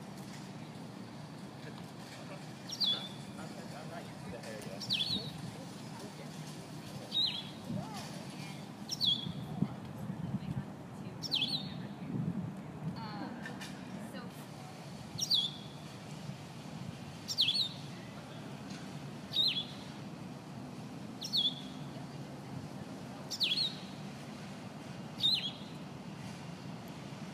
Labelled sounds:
Blue-headed Vireo (Vireo solitarius)
- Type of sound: song
- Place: LSU campus, Baton Rouge, EBR parish, Louisiana, United States
- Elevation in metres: 10
- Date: 2015-11-19 10:00